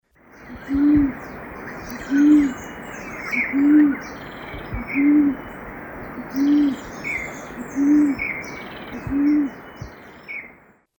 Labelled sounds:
Band-tailed Pigeon (Patagioenas fasciata)
- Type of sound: song
- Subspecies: albilinea
- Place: Loja: Cajanuma, Ecuador
- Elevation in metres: 2800